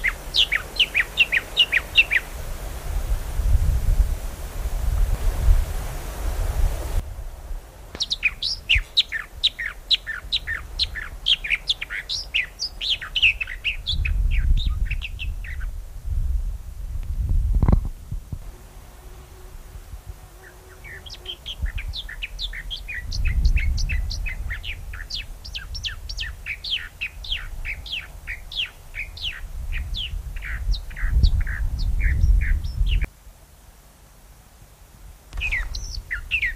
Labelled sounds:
Bahama Mockingbird (Mimus gundlachii)
- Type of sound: song